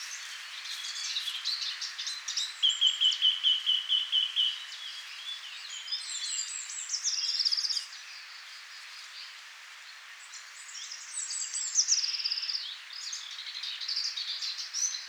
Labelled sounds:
Eurasian Blackcap (Sylvia atricapilla)
- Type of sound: aberrant, song
- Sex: male
- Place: Mézières-en-Brenne, Indre, Centre-Val de Loire, France
- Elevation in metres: 100
- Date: 2021-04-15 12:31